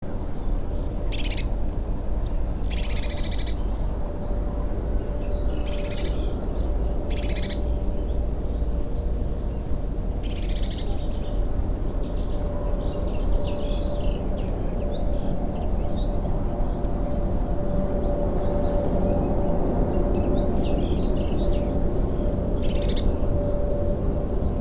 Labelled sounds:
Azure Tit (Cyanistes cyanus)
- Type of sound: call
- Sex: male
- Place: Sibirtsevo, Chernigovskiy rayon, Primorskiy kray, Russian Federation
- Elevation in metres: 70
- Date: 2015-05-25 07:30